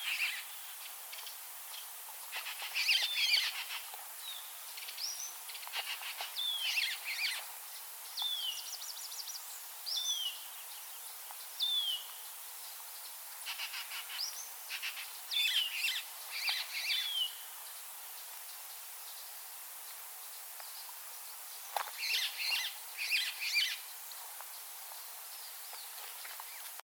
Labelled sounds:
Dwarf Jay (Cyanolyca nanus)
- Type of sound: call